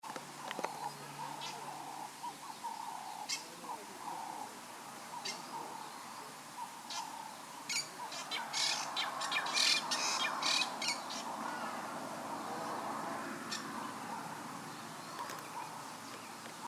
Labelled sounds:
Fork-tailed Drongo (Dicrurus adsimilis)
- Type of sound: call
- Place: Theewaterskloof Local Municipality (near Grabouw), Overberg District Municipality, Western Cape, South Africa
- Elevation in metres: 240
- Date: 2019-11-17 08:30